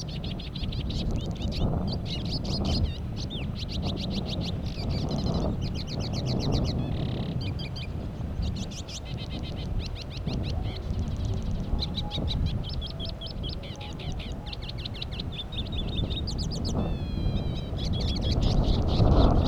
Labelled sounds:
Ethiopian Swallow (Hirundo aethiopica)